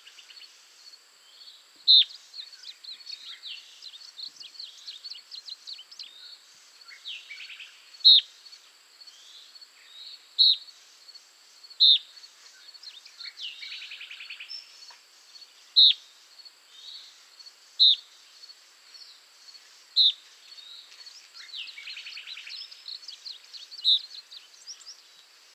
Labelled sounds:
Canyon Wren (Catherpes mexicanus)
- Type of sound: call